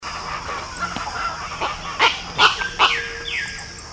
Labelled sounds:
Black-crowned Night Heron (Nycticorax nycticorax)
- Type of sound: flight call
- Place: Transpantaneira south of Pixaim, MT, Brazil
- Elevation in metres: 110
- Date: 2000-09-20 07:01